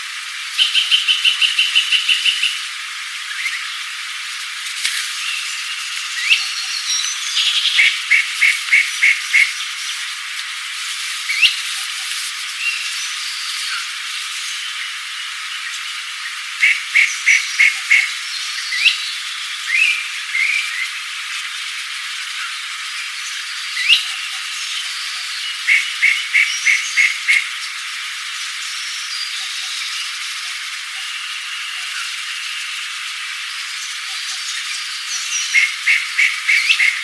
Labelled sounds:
Nutting's Flycatcher (Myiarchus nuttingi)
- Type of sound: call